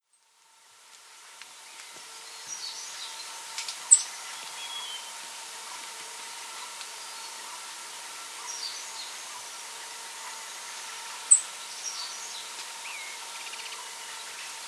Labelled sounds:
Siberian Thrush (Geokichla sibirica)
- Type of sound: call
- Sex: male
- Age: juvenile
- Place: Genting Highlands, Bentong, Selangor, Malaysia
- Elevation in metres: 1700
- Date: 2020-01-27 08:30